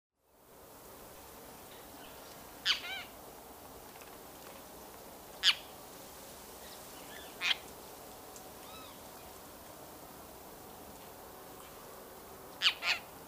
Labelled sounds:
Great Kiskadee (Pitangus sulphuratus)
- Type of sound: call
- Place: Santa Ana National Wildlife Refuge, Texas, United States
- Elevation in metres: 30
- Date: 2016-12-20 14:31